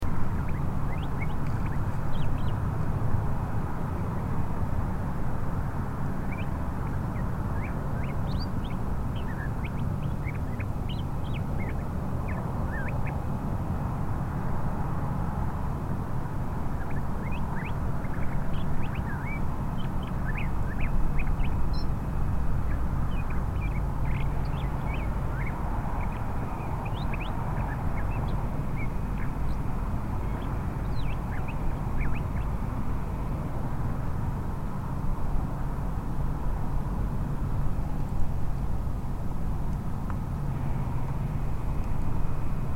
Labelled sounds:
Curve-billed Thrasher (Toxostoma curvirostre)
- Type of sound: song, whisper song
- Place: Greasewood County Park, Tucson, Pima County, Arizona, United States
- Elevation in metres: 750
- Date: 2014-01-04 14:41